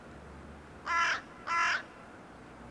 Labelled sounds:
Carrion Crow (Corvus corone)
- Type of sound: call
- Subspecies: corone
- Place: IJsselstein, IJsselstein, Utrecht, Netherlands
- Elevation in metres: 008
- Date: 2020-06-08 08:30